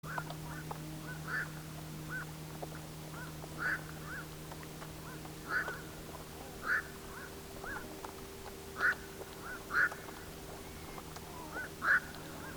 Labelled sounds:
Black-crowned Night Heron (Nycticorax nycticorax)
- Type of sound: nocturnal flight call
- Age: adult
- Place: Tonya Avangardnaya, Kamyzyaksky District, Astrakhan Oblast, Russian Federation
- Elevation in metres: -30
- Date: 2023-09-08 19:30